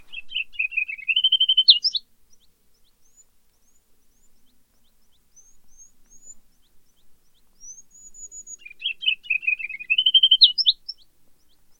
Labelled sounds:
Ruby-crowned Kinglet (Corthylio calendula)
- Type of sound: song
- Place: Schulman Grove, White Mountains, Inyo, California, United States
- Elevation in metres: 3100
- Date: 2019-06-22 09:00